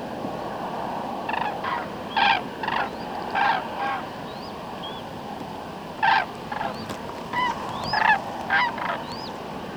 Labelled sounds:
Common Crane (Grus grus)
- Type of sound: flight call
- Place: Site de suivi de la migration des rapaces du défilé de l'Écluse (near Chevrier), Haute-Savoie, Auvergne-Rhône-Alpes, France
- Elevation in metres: 420
- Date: 2023-11-06 01:27